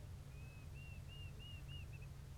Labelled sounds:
Diederik Cuckoo (Chrysococcyx caprius)
- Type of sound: song
- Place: Westonaria Local Municipality (near Westonaria), West Rand District Municipality, Gauteng, South Africa
- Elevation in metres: 1600
- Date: 2023-10-26 17:21